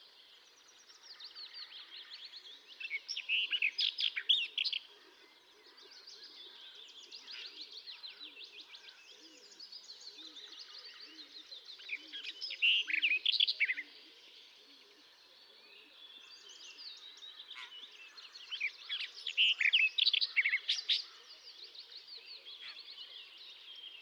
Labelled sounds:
Barred Warbler (Curruca nisoria)